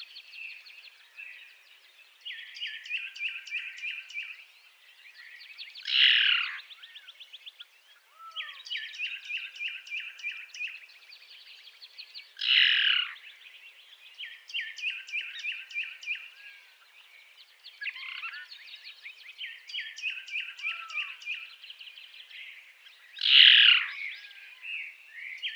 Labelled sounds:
Phainopepla (Phainopepla nitens)
- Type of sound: call